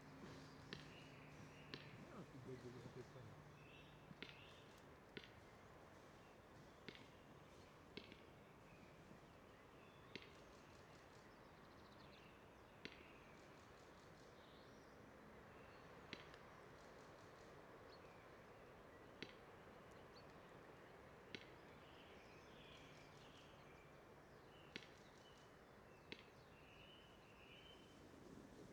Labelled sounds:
Western Capercaillie (Tetrao urogallus)